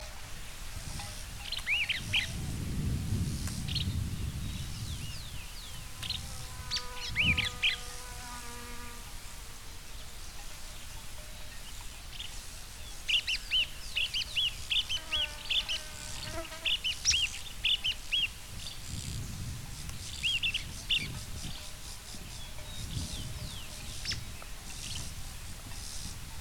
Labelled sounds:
Lesser Wagtail-Tyrant (Stigmatura napensis)
- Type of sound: duet
- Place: Canudos, Bahia, Brazil
- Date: 2004-01-26 08:00
- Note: ID certainty 90%. (Archiv. tape 302 side A track 31 seq. A)